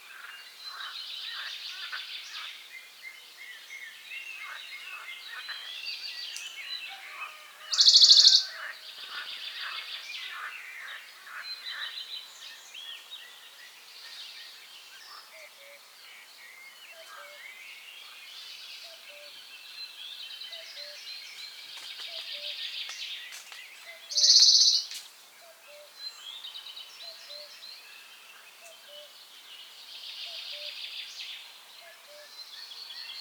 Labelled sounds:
Western Bonelli's Warbler (Phylloscopus bonelli)
- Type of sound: song